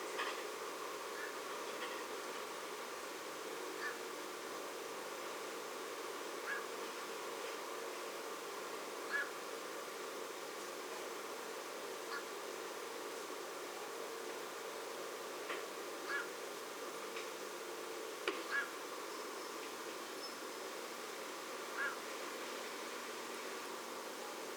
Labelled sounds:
Black-crowned Night Heron (Nycticorax nycticorax)
- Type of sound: nocturnal flight call